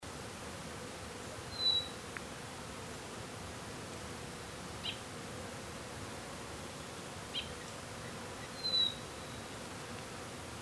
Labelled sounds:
Blue-naped Chlorophonia (Chlorophonia cyanea)
- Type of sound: call, song
- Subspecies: psittacina
- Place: Magdalena: San Lorenzo ridge, Sierra Nevada de Santa Marta, Colombia
- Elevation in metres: 2220
- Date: 2007-02-07 09:30
- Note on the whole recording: Humid forest. Krabbe (2008) cut 4. Tape reference: B 154-160, -171